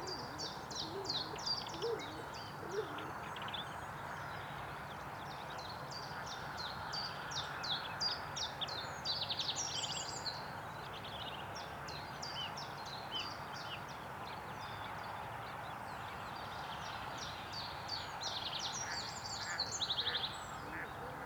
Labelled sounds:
Stock Dove (Columba oenas)
- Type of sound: song